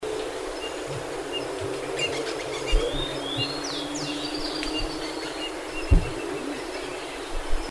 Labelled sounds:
Spotted Nothura (Nothura maculosa)
- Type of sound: song
- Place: Garça, São Paulo, Brazil
- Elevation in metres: 650
- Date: 2010-11-01 17:00